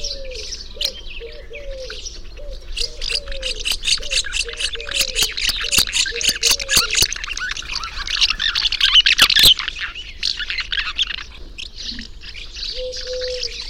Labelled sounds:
Eurasian Collared Dove (Streptopelia decaocto)
- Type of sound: song